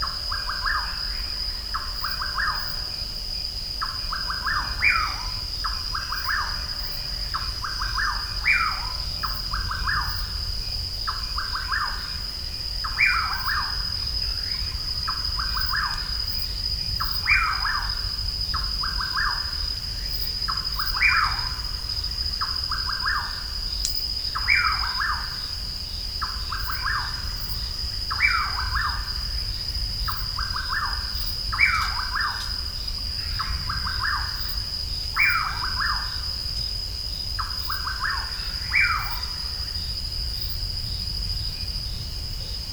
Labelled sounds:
Pauraque (Nyctidromus albicollis)
- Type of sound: song